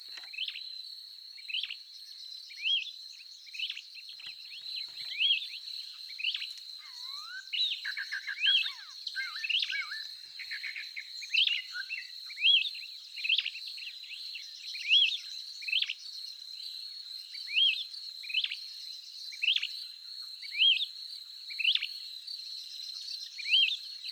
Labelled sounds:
Pileated Flycatcher (Xenotriccus mexicanus)
- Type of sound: dawn song, song
- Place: San Pablo Etla, San Pablo Etla, Oaxaca, Mexico
- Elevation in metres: 1700
- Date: 2021-06-02 06:30